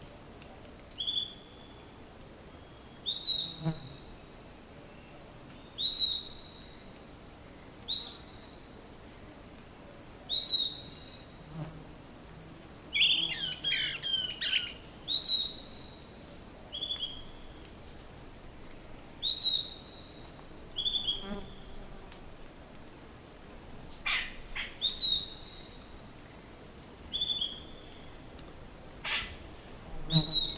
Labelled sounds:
Piratic Flycatcher (Legatus leucophaius)